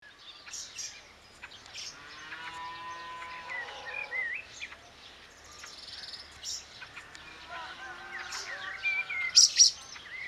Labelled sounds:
Fieldfare (Turdus pilaris)
- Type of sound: call
- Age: juvenile
- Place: Toky, Pidvolochys'kyi district, Ternopil's'ka oblast, Ukraine
- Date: 2016-05-29 12:29